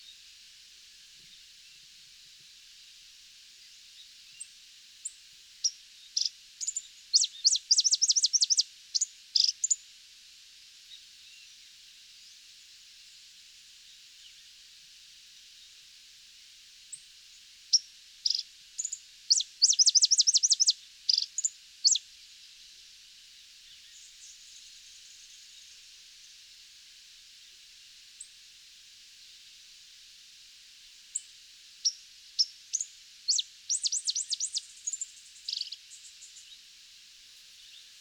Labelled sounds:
Bridled Sparrow (Peucaea mystacalis)